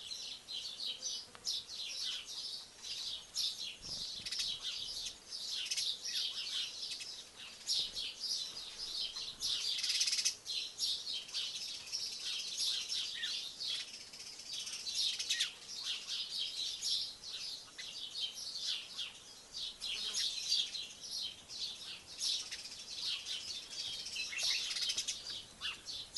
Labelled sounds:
House Sparrow (Passer domesticus)